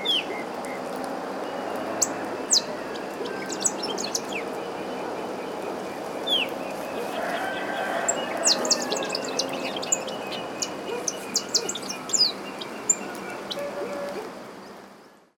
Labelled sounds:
Golden-rumped Euphonia (Chlorophonia cyanocephala)